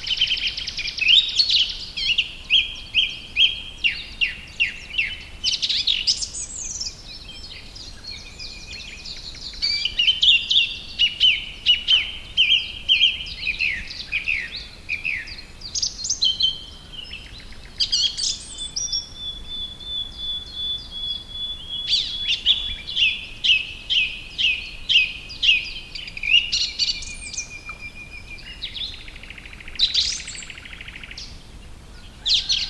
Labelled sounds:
Song Thrush (Turdus philomelos)
- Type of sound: song